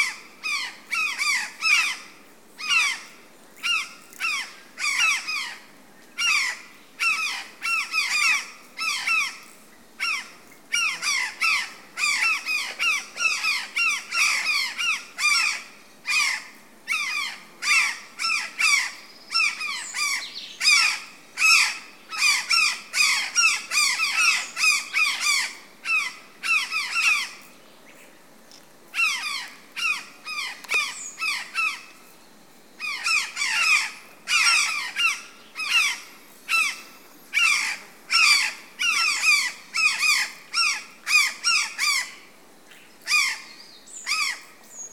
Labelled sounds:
Azure Jay (Cyanocorax caeruleus)
- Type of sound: alarm call